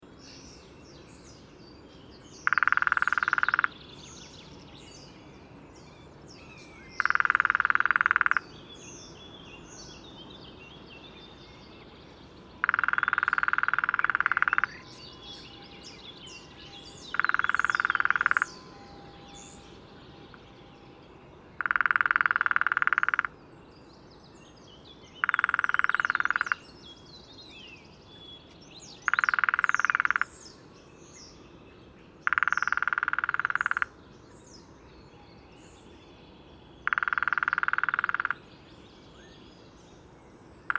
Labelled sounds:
Lesser Spotted Woodpecker (Dryobates minor)
- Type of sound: drumming
- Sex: male
- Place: Jeżyce, Poznań, Wielkopolskie Voivodeship, Poland
- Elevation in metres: 90
- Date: 2014-03-26 07:30
- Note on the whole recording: habitat: park behaviour: just drumming an alder tree, bird was tame, recorded him from less than 10 meters